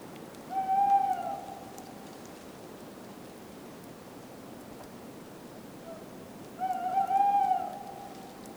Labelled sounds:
Tawny Owl (Strix aluco)
- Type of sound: song
- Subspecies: aluco
- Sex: male
- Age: adult
- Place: Szokolya, Vác District, Pest County, Hungary
- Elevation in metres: 700
- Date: 2012-03-02 03:30